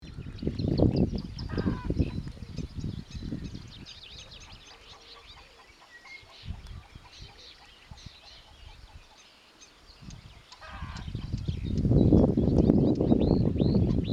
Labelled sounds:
Marsh Warbler (Acrocephalus palustris)
- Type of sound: song
- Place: Toky, Pidvolochys'kyi district, Ternopil's'ka oblast, Ukraine
- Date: 2020-05-17 12:13